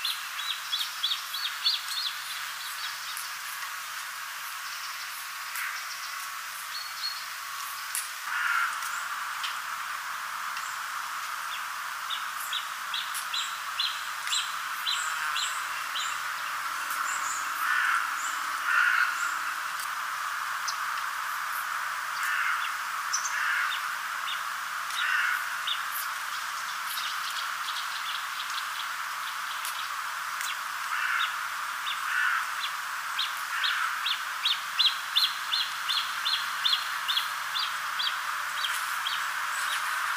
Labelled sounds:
Great Crested Grebe (Podiceps cristatus)
- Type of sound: begging call